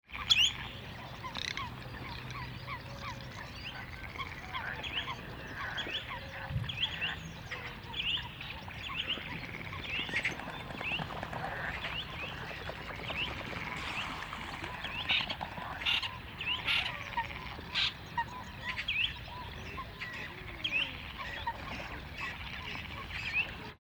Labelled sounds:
Spotted Redshank (Tringa erythropus)
- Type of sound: flight call
- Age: adult
- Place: Gmina Urszulin, Powiat włodawski, lubelskie, Poland
- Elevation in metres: 170
- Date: 2020-05-01 10:30